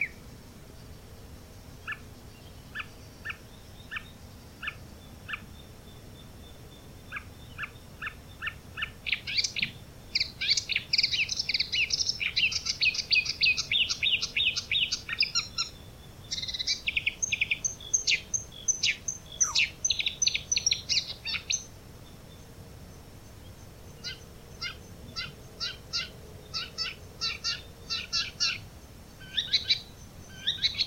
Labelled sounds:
Marsh Warbler (Acrocephalus palustris)
- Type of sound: song